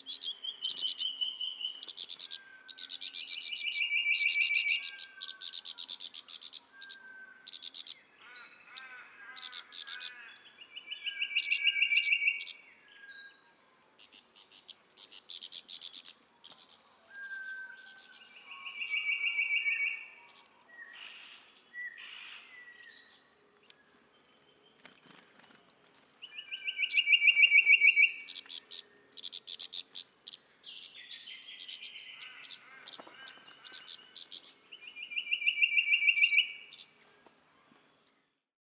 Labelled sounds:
White-browed Scrubwren (Sericornis frontalis)
- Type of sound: call